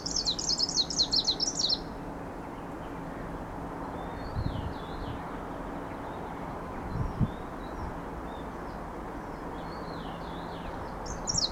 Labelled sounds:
Greenish Warbler (Phylloscopus trochiloides)
- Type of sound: song